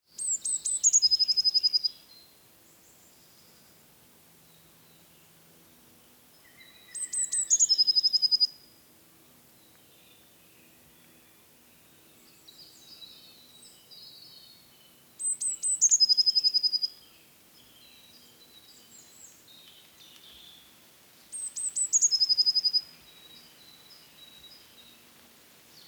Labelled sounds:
Eurasian Blue Tit (Cyanistes caeruleus)
- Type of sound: song
- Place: Castelnau-de-Montmiral, Tarn, Occitanie, France
- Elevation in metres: 320
- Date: 2023-03-18 15:15
- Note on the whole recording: Same bird as XC787353. High-pass filtered. sd702 + mkh8070